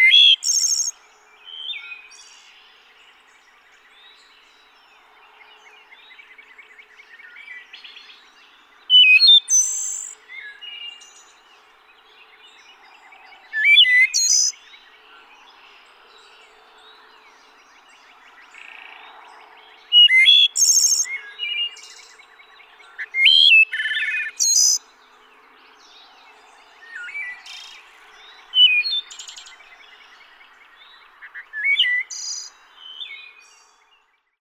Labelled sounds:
Wood Thrush (Hylocichla mustelina)
- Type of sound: song